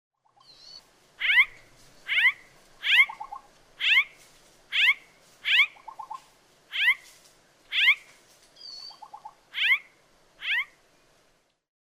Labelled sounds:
Rufous Vanga (Schetba rufa)
- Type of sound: call
- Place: Ankarafantsika NP, Mahajanga, Madagascar
- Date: 2012-10-10 07:00
- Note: Calls of 2 birds